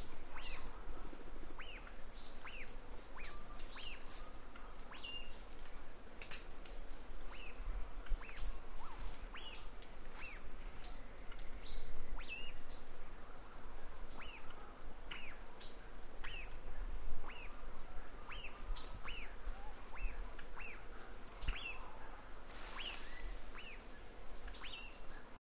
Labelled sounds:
Blue-throated Piping Guan (Pipile cumanensis)
- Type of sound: call